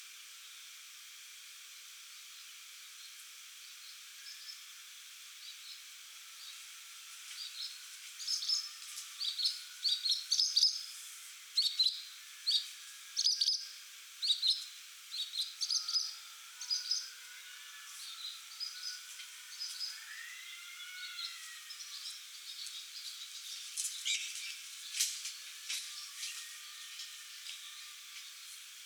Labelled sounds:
Barn Swallow (Hirundo rustica)
- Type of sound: flight call
- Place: Montpellier, Hérault, Languedoc-Roussillon, France
- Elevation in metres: 50
- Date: 2020-04-05 08:58